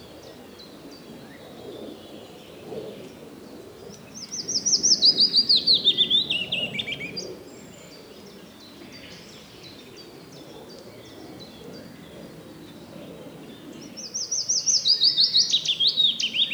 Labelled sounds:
Willow Warbler (Phylloscopus trochilus)
- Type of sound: song